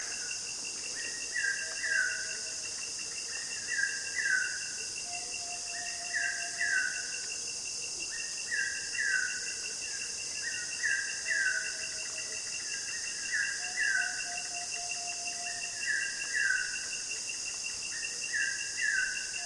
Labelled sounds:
Olive Long-tailed Cuckoo (Cercococcyx olivinus)
- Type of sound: call
- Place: Walk into 'Abrafo forest'. From track W of R82. Near Odumase Abrafo. Near Kakum NP, Twifo, Central, Ghana
- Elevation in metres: 190
- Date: 2017-11-25 16:41
- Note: Short three-note call